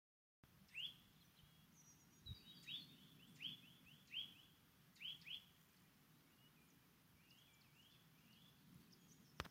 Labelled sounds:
Eurasian Nuthatch (Sitta europaea)
- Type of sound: call
- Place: Chiusi della Verna (Sarna), Provincia di Arezzo, Toscana, Italy
- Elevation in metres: 600
- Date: 2021-02-22 15:30